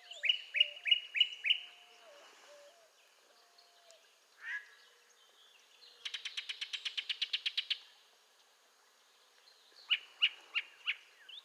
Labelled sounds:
Yellow-breasted Chat (Icteria virens)
- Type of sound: song